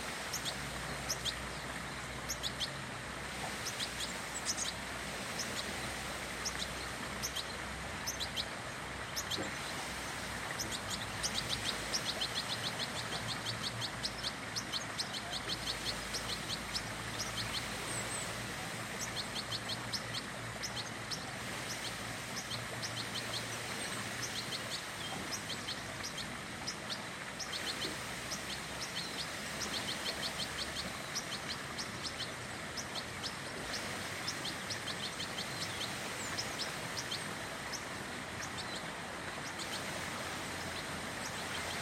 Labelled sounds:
European Goldfinch (Carduelis carduelis)
- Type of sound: begging call